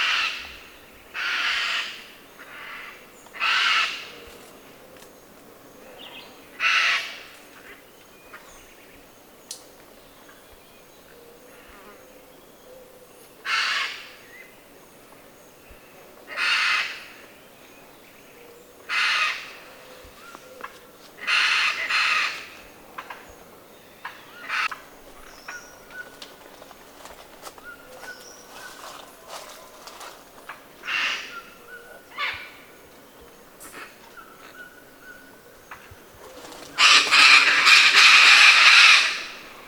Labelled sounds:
Chestnut-fronted Macaw (Ara severus)
- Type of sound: flight call